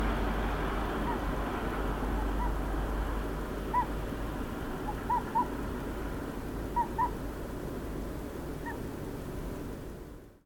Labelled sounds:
Whooper Swan (Cygnus cygnus)
- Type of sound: nocturnal flight call
- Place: Uppsala, Uppsala, Uppsala län, Sweden
- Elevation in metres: 30
- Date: 2022-03-11 03:10